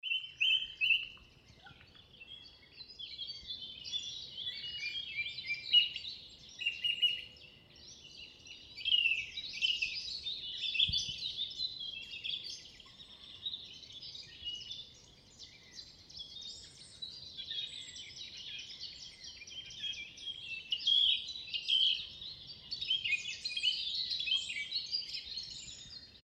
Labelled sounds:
Song Thrush (Turdus philomelos)
- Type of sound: song
- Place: Gmina Goczałkowice-Zdrój (near Łąka), pszczyński, śląskie, Poland
- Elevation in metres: 260
- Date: 2016-06-02 08:30